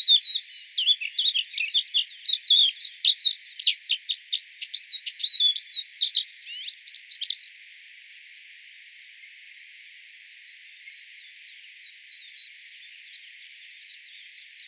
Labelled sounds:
Crested Lark (Galerida cristata)
- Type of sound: song